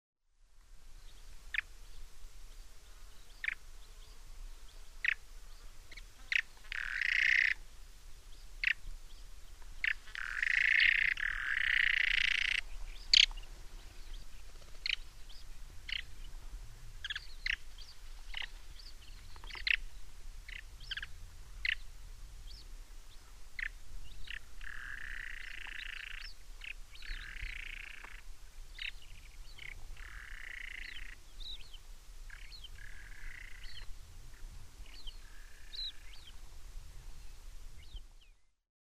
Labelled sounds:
Greater Sand Plover (Charadrius leschenaultii)
- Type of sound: song and call
- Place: Taukum desert, Kazakhstan
- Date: 2023-05-25 20:30